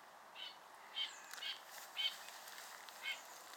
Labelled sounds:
Great Reed Warbler (Acrocephalus arundinaceus)
- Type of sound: call
- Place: Liubavo seniūnija (near Salaperaugis), Kalvarijos savivaldybė, Marijampolės apskritis, Lithuania
- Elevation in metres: 180
- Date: 2023-08-05 07:00